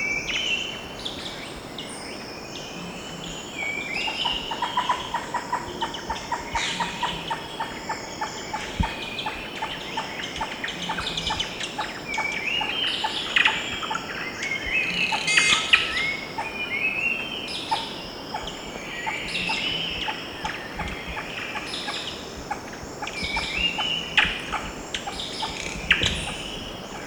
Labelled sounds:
Hair-crested Drongo (Dicrurus hottentottus)
- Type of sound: song